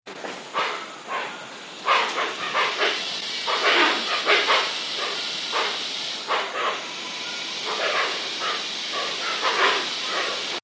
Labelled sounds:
Hoatzin (Opisthocomus hoazin)
- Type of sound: call
- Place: Chalalan; Madidi NP, La Paz, Bolivia
- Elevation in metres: 350
- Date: 1998-02-16 6:22